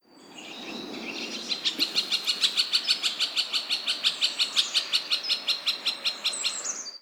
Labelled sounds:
Middle Spotted Woodpecker (Dendrocoptes medius)
- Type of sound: alarm call
- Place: Anzegem, West-Vlaanderen, Vlaams Gewest, Belgium
- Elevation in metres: 70
- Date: 2015-01-16 09:30